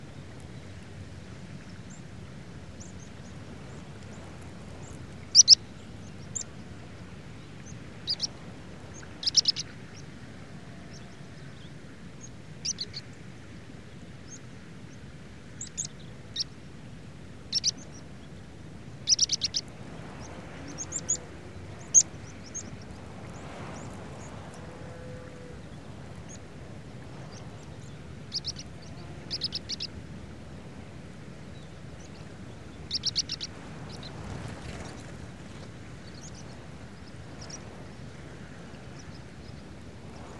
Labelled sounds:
Meadow Pipit (Anthus pratensis)
- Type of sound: call
- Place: Derrynafinnia, County Cork, Ireland
- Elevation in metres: 0
- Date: 2022-09-12 07:30